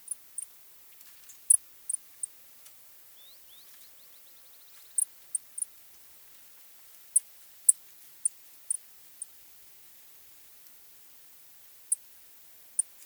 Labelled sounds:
Black-chinned Sparrow (Spizella atrogularis)
- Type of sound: call